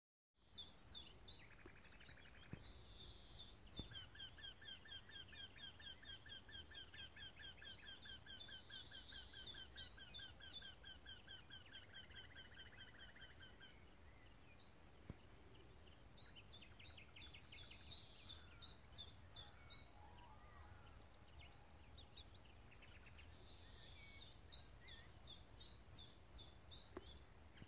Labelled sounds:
Eurasian Wryneck (Jynx torquilla)
- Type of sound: song
- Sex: male
- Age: adult
- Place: Altmarkkreis Salzwedel (near Klötze), Sachsen-Anhalt, Germany
- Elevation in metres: 60
- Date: 2020-04-26 08:41